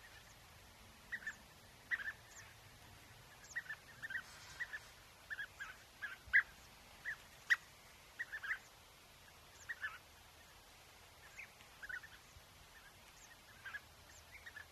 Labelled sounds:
European Bee-eater (Merops apiaster)